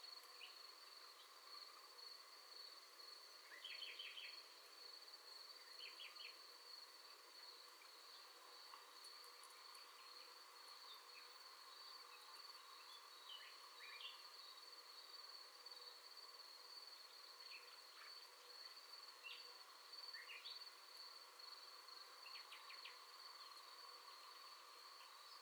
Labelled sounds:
Common Nightingale (Luscinia megarhynchos)